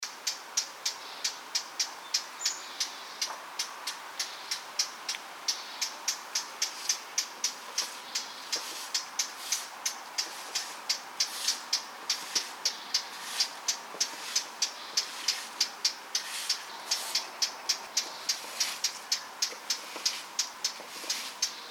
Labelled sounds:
Eurasian Blackcap (Sylvia atricapilla)
- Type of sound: call
- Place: Castricum, Castricum, Noord-Holland, Netherlands
- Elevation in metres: 0
- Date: 2019-07-19 14:13
- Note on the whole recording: with the neighbour sweeping his garden